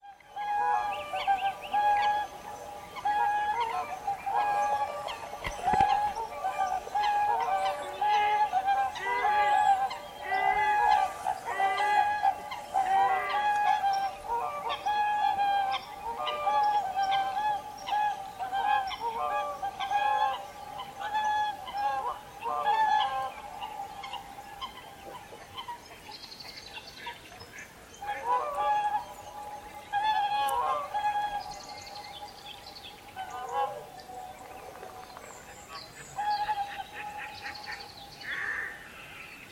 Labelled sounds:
Whooper Swan (Cygnus cygnus)
- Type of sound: call, song
- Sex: female, male
- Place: Gmina Twardogóra (near Droździęcin), Oleśnica County, Lower Silesian Voivodeship, Poland
- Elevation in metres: 120
- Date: 2014-04-06 20:00
- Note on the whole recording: Reduced noise, intervals between vocalizations not shortened; Habitat: ponds